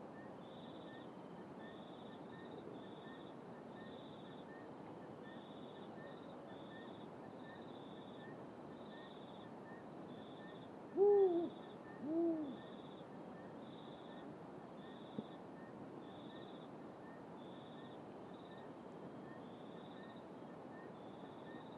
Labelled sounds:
Spotted Eagle-Owl (Bubo africanus)
- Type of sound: song